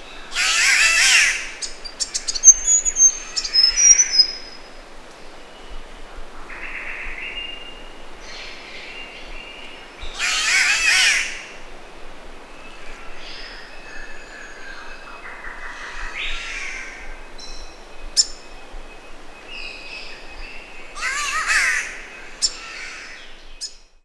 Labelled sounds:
Spotted Catbird (Ailuroedus maculosus)
- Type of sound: song